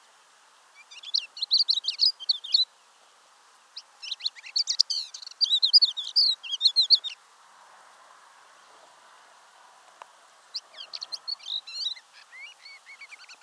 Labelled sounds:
Thekla's Lark (Galerida theklae)
- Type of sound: flight call, song, song in flight then on a perch
- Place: Metropolitana de Huelva (near Huelva), Huelva, Andalucía, Spain
- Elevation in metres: 0
- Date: 2018-05-05 09:00